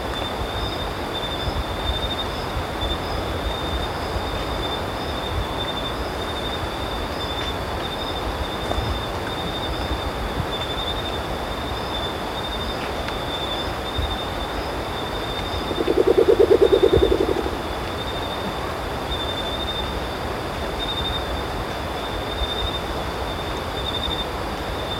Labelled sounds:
Band-bellied Owl (Pulsatrix melanota)
- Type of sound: song